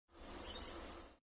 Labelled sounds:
Streaky Seedeater (Crithagra striolata)
- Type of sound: call
- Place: Portuguese Bridge, Debre Libanos, Ethiopia
- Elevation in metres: 2500
- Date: 2011-01-29 18:30